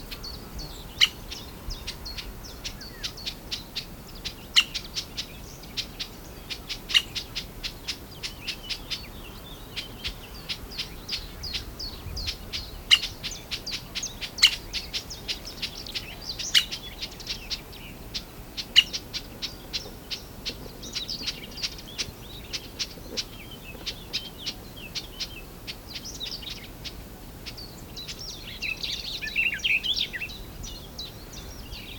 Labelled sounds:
Garden Warbler (Sylvia borin)
- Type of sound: call, song
- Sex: male
- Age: adult
- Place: Glodeni, Comuna Glodeni, Județul Mureș, Romania
- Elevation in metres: 340
- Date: 2022-05-14 11:44